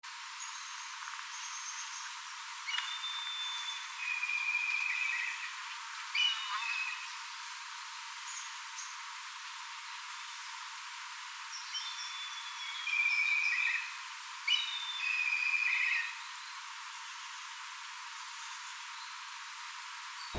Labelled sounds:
Black Kite (Milvus migrans)
- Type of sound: flight call
- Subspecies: lineatus
- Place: Batyrevskiy rayon, Chuvash Republic, Russian Federation
- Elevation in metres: 150
- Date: 2014-07-22 07:00